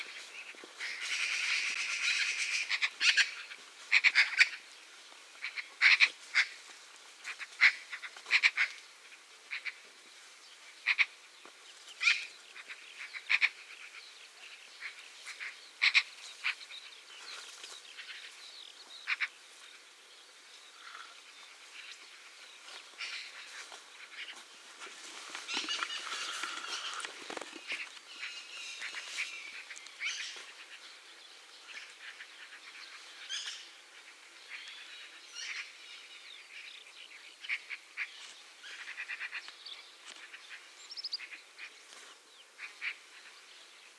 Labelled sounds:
Eurasian Magpie (Pica pica)
- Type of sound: call
- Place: Ivolginsky District, Buryatiya Republits, Russian Federation
- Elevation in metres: 500
- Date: 2019-06-24 06:00